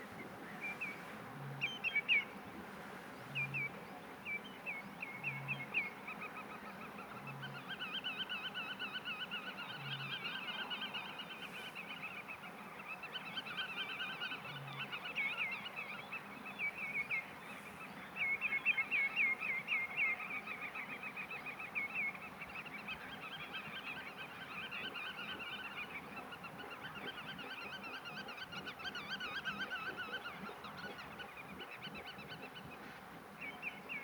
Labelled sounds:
Common Greenshank (Tringa nebularia)
- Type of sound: flight call
- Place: Spytkowice, pow.wadowicki, woj.małopolskie, Poland
- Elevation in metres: 220
- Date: 2022-04-24 09:00